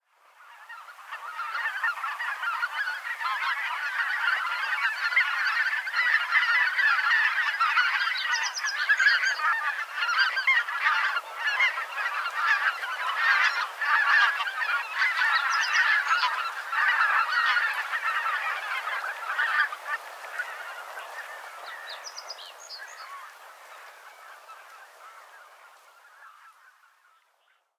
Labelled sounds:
Greater White-fronted Goose (Anser albifrons)
- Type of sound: flight call
- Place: Orjaku, Käina laht, Hiiumaa, Estonia
- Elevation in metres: 0
- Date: 2017-04-06 12:24